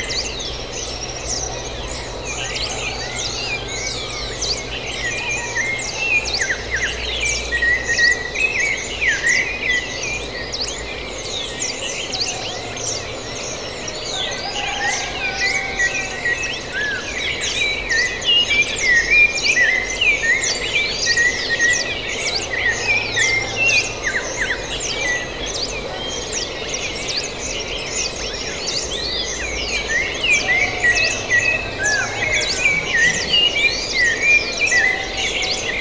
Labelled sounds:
Rufous-bellied Thrush (Turdus rufiventris)
- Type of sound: song